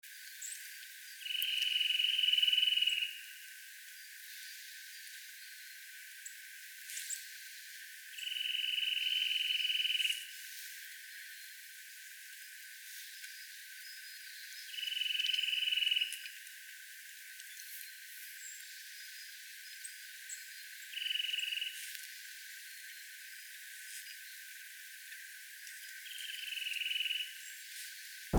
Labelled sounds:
Eurasian Nuthatch (Sitta europaea)
- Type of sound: song
- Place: Cheboksary, gorod Cheboksary, Республика Чувашская - Чувашия, Russian Federation
- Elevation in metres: 190
- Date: 2014-03-22 11:00